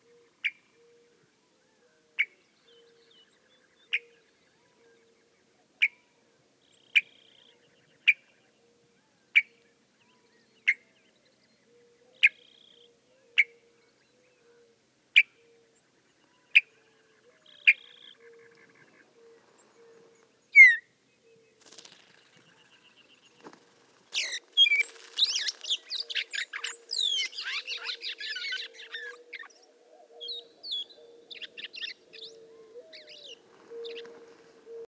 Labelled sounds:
Western Meadowlark (Sturnella neglecta)